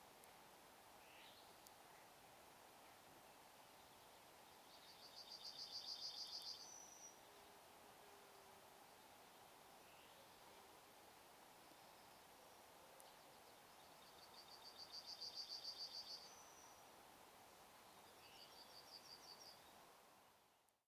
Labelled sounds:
Yellowhammer (Emberiza citrinella)
- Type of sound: song